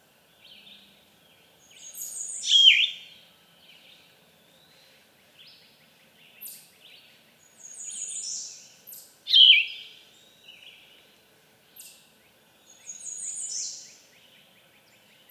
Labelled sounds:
Yellow-throated Vireo (Vireo flavifrons)
- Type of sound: song